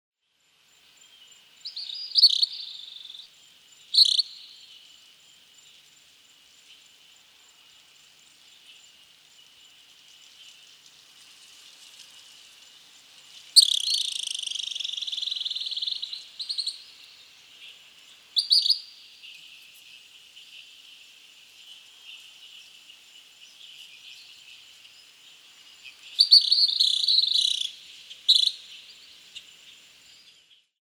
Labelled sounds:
Grey Kingbird (Tyrannus dominicensis)
- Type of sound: call, flight call
- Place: Tavernier Towne II Shopping Center, Monroe County, Florida, United States
- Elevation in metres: 0
- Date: 2014-07-06 06:44
- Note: called from perch, trilled at 0:12 in flight, then called again after landing in grocery store parking lot